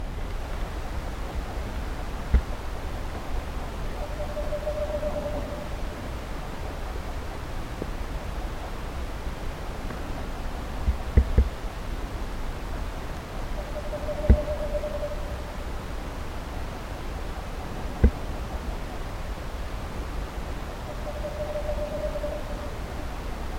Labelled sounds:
Western Screech Owl (Megascops kennicottii)
- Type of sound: song
- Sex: female, male
- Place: Little Belt Mountains, Dry Wolf Creek area, Judith Basin County, Montana, United States
- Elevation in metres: 1700
- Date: 2016-03-18 17:59
- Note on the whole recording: Recording amplified. Pair dueting